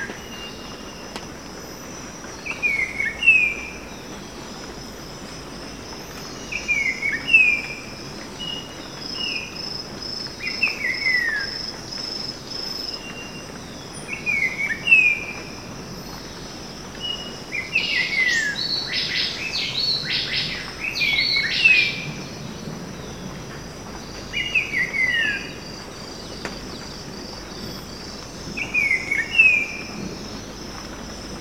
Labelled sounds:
Slate-colored Grosbeak (Saltator grossus)
- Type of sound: song